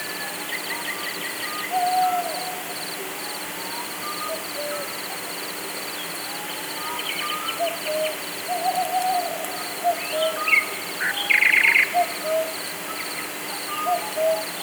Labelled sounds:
Common Cuckoo (Cuculus canorus)
- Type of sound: call, song
- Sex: male
- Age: adult
- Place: Hotel El Horcajo (near Montecorto), Málaga, Andalusia, Spain
- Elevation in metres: 440
- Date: 2023-04-20 05:00
- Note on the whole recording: Droprig tied to tree overnight ab. 1.7 mtr above groundlevel. Birds singing during darkness